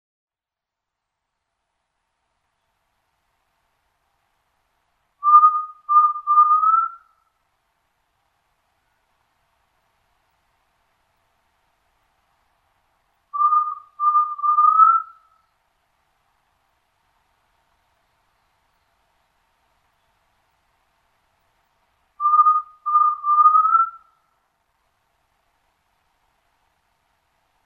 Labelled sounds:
Undulated Tinamou (Crypturellus undulatus)
- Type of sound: song
- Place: Fazenda das Araras, Ruta Transpantaneira, Pocone, Mato Grosso, Brazil
- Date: 1992-02-16
- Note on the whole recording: Response to play back